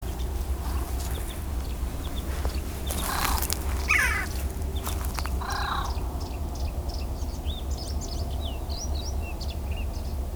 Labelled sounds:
Western Jackdaw (Coloeus monedula)
- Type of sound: flight call
- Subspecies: soemmerringii
- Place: Khromtau District, Aktobe, Kazakhstan
- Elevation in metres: 260
- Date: 2014-04-27 20:00